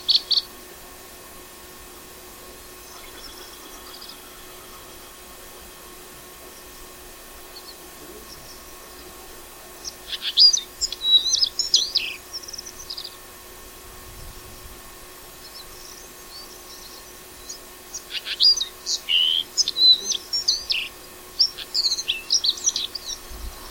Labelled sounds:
Przevalski's Redstart (Phoenicurus alaschanicus)
- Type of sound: song